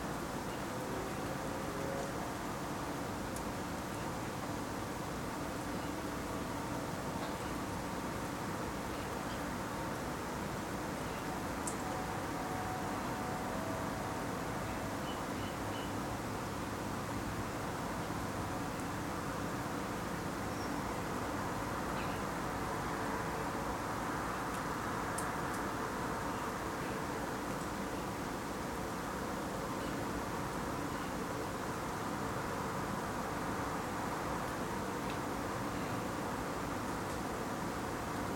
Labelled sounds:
Sandwich Tern (Thalasseus sandvicensis)
- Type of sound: nocturnal flight call